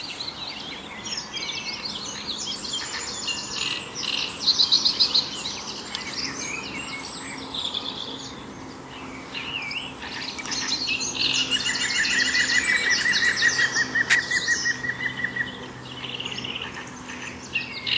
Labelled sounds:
European Green Woodpecker (Picus viridis)
- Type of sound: call